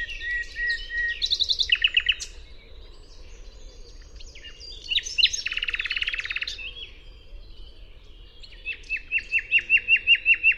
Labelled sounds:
Common Nightingale (Luscinia megarhynchos)
- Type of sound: song